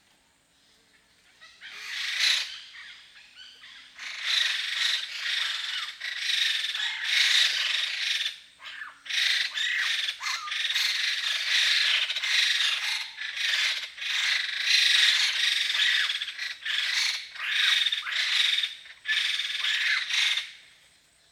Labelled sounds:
White-crested Laughingthrush (Garrulax leucolophus)
- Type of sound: call